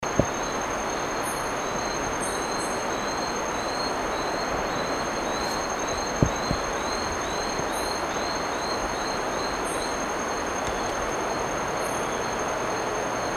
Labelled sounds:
Lanceolated Monklet (Micromonacha lanceolata)
- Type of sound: call, song
- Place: Hotel Lands in Love, Costa Rica
- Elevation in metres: 480
- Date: 2013-12-07 8:00
- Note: Quiet song, river noise in background